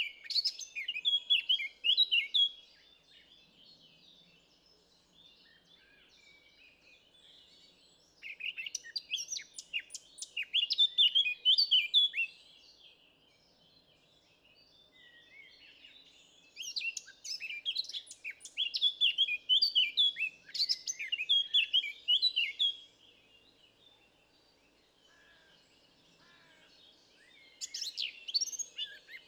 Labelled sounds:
Eurasian Blackcap (Sylvia atricapilla)
- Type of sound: song